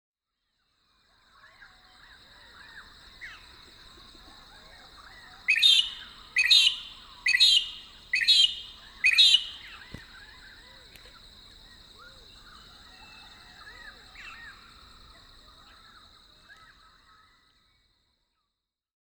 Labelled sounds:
Magpie-lark (Grallina cyanoleuca)
- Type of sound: song
- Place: Nuga Nuga National Park, Queensland, Australia
- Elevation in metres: 280
- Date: 2022-01-27 06:30